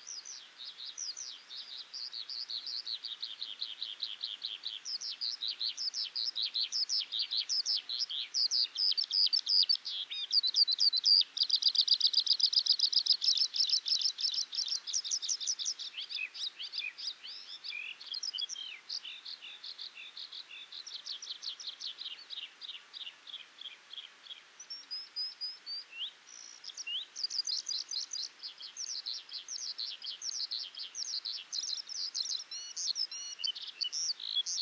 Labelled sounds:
Oriental Skylark (Alauda gulgula)
- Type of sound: song